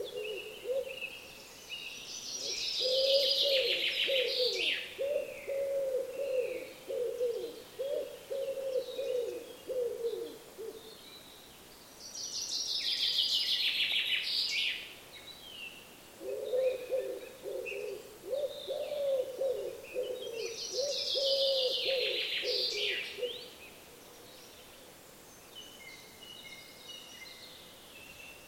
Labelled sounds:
Common Wood Pigeon (Columba palumbus)
- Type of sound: song